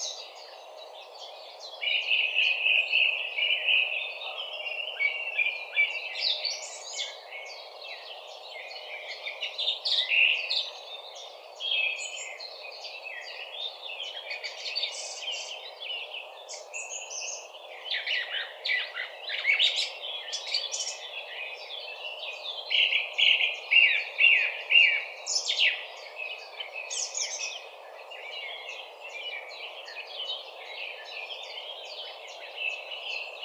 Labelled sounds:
Song Thrush (Turdus philomelos)
- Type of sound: song